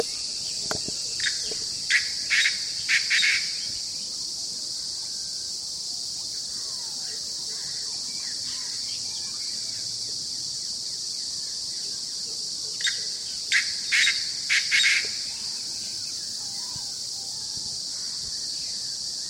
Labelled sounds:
Painted Francolin (Francolinus pictus)
- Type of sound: song
- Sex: male
- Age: adult
- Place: Pench NP, Seoni, Madhya Pradesh, India
- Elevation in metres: 460
- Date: 2011-05-27 06:30